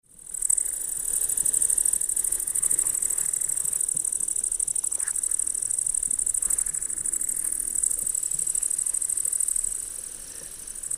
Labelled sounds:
European Nightjar (Caprimulgus europaeus)
- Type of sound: song
- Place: IBA 25 Unteres Kamp- und Kremstal, Austria
- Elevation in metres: 550
- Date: 2019-07-06 21:55